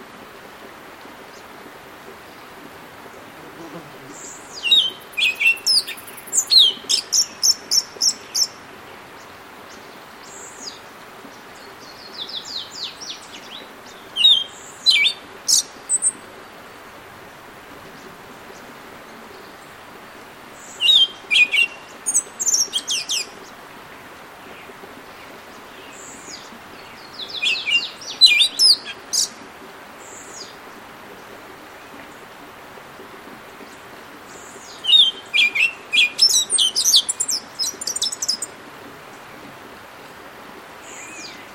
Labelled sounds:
Pale-eyed Thrush (Turdus leucops)
- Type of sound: song